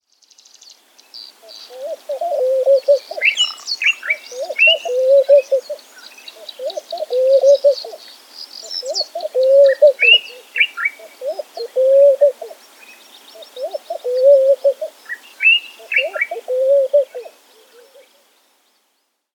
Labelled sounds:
Laughing Dove (Spilopelia senegalensis)
- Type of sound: call
- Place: Moqhaka Local Municipality, Northern Free State, Free State, South Africa
- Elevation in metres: 1300
- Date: 2021-03-05 05:00
- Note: Bird calling from side of steep, brush covered hill